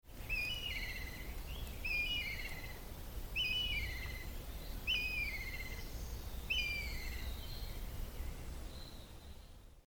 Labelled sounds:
Black Kite (Milvus migrans)
- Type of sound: call
- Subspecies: migrans
- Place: Marais de l'Etournel, Pougny, Ain, France
- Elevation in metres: 340
- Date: 2010-06-17 15:20